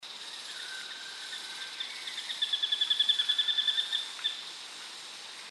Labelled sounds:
Red-stained Woodpecker (Veniliornis affinis)
- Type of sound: song
- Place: Igarapé São José, Parque Nacional da Amazônia, Itaituba, Pará, Brazil
- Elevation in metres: 50
- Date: 2012-08-02 18:34
- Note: DCB 659-6d